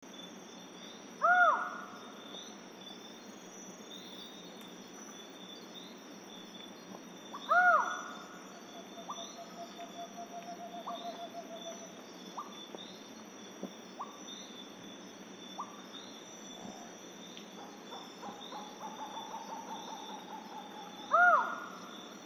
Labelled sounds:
Collared Forest Falcon (Micrastur semitorquatus)
- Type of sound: call
- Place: Açailândia, Açailândia, Maranhão, Brazil
- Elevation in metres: 240
- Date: 2019-01-19 04:30
- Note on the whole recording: FCF 2545